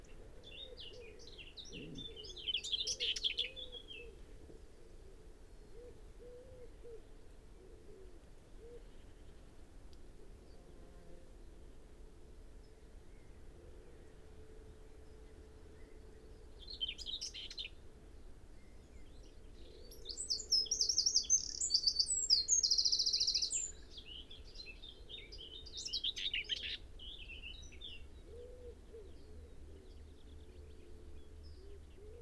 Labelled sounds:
Common Whitethroat (Curruca communis)
- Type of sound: song
- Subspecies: communis
- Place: Ryedale District (near West Lutton), North Yorkshire, England, United Kingdom
- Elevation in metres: 100
- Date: 2022-05-21 07:47